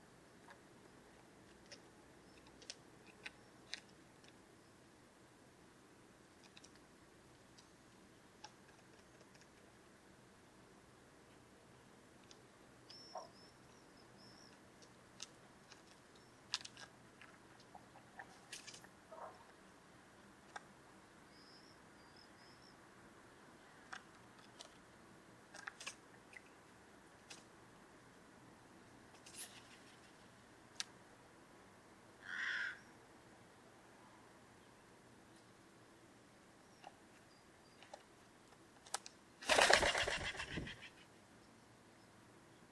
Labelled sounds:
Hooded Crow (Corvus cornix)